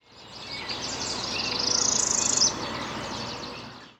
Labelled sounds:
Northern Parula (Setophaga americana)
- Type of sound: song
- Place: Magee Marsh, Ohio, United States
- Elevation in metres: 170
- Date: 2018-05-09 7:15